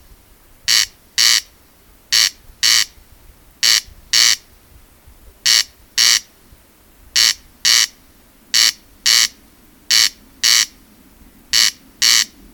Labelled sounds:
Corn Crake (Crex crex)
- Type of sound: song